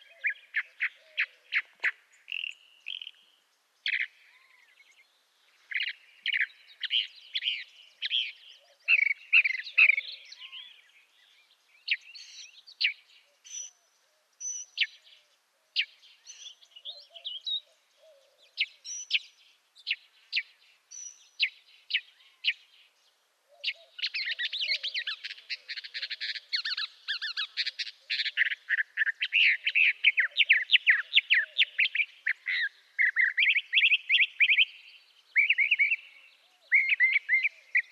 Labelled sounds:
Northern Mockingbird (Mimus polyglottos)
- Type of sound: song